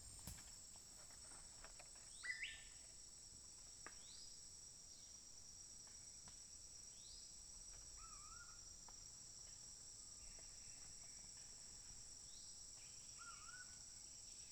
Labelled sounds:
Blue-backed Manakin (Chiroxiphia pareola)
- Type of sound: call